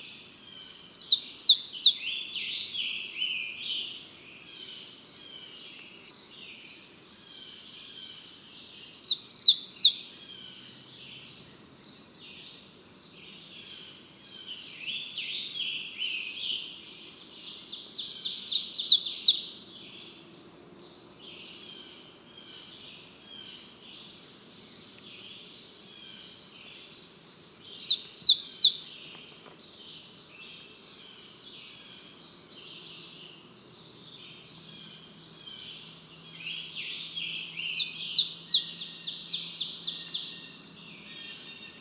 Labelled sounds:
Black-throated Blue Warbler (Setophaga caerulescens)
- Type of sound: song